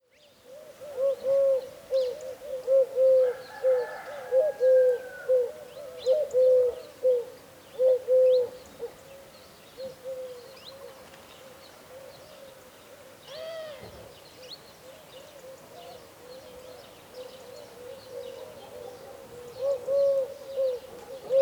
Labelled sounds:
Eurasian Collared Dove (Streptopelia decaocto)
- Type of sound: song
- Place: Ksar Ghilane Oasis, Douz, Kébili, Tunisia
- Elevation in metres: 220
- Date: 2016-02-17 09:00